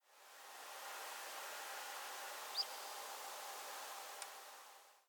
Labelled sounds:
Common Sandpiper (Actitis hypoleucos)
- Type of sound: nocturnal flight call, nocturnal flight call
- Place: Tarnos, Landes, Nouvelle-Aquitaine, France
- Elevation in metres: 40
- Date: 2020-06-28 05:00
- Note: ID based on : XC520584 Filters used : high pass filter : 1000 kHz - 24dB, amplify : 15dB, fade in, fade out